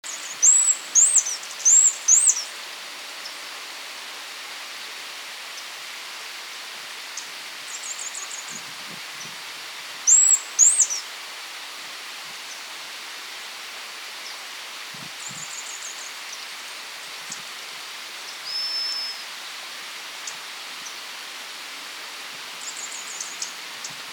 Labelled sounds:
Tawny-rumped Tyrannulet (Phyllomyias uropygialis)
- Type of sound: call, song
- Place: 300m along side road at km 7.7 on Pifo-Papallacta highway, Ecuador
- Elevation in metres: 3200
- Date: 2015-12-20 06:50
- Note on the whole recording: Song and call ( 0:18 ), after playback. Call is one have never heard before and perhaps unrecorded. I isolated it and uploaded it as a separate recording: XC296116